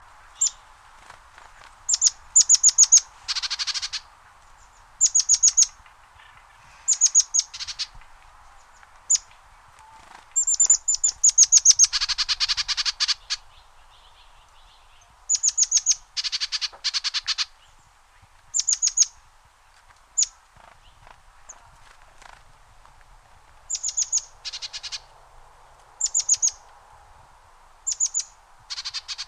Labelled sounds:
Bridled Titmouse (Baeolophus wollweberi)
- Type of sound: call
- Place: Madera Canyon area, AZ, United States
- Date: 2007-02-16 10:40
- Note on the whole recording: ID certainty 100%. (Archiv. tape 500 side A track 200 seq. A)